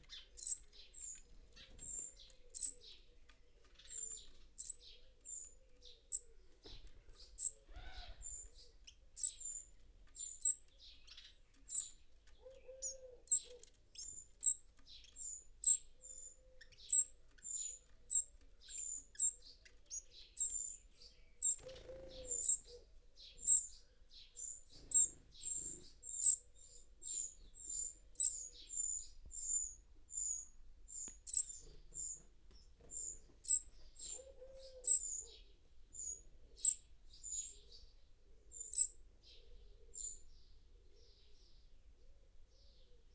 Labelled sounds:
Eurasian Wren (Troglodytes troglodytes)
- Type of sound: call